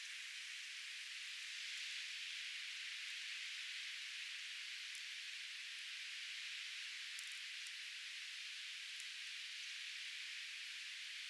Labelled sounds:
Dusky Warbler (Phylloscopus fuscatus)
- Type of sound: song